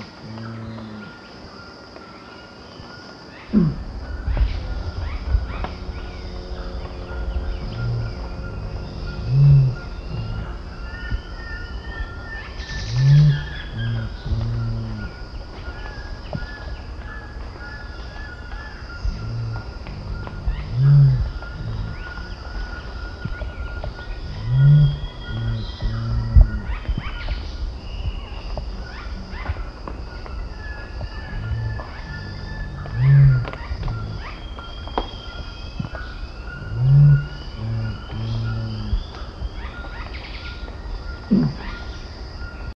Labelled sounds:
Razor-billed Curassow (Mitu tuberosum)
- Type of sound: song